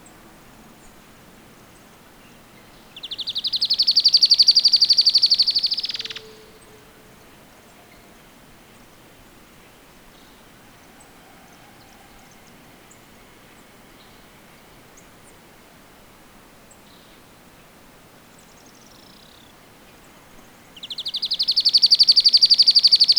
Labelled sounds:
Long-tailed Cinclodes (Cinclodes pabsti)
- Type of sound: song
- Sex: male
- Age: adult
- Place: SF de Paula, Rio Grande do Sul, Brazil
- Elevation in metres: 900
- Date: 2023-08-05 18:00